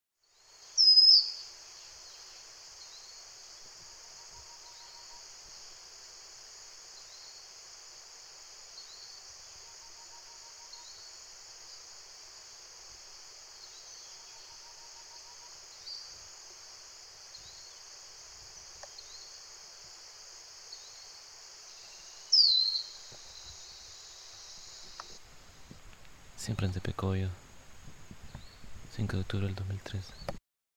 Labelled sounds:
Greenish Elaenia (Myiopagis viridicata)
- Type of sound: call
- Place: Tepecoyo, Tepecoyo, La Libertad, El Salvador
- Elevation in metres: 800
- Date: 2013-10-05 07:00